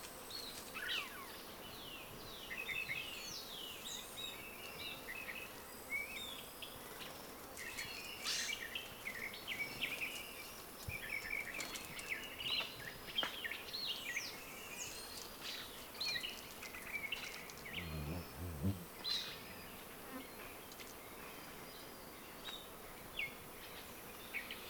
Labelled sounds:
Palmchat (Dulus dominicus)
- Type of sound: alarm call